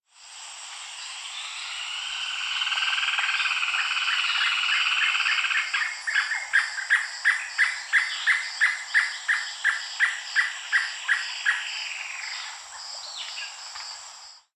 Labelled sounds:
Bamboo Foliage-gleaner (Anabazenops dorsalis)
- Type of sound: song, rattle
- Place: Manu Amazonia Lodge, Cuzco 200 -, Peru
- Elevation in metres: 500
- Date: 2009-07-21 15:30